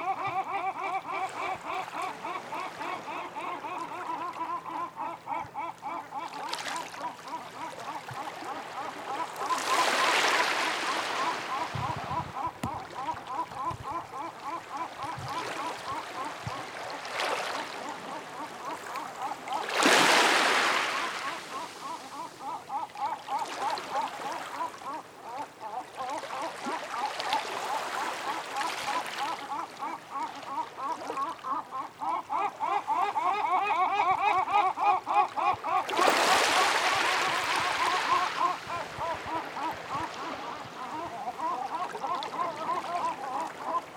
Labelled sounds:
Yellow-footed Gull (Larus livens)
- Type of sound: call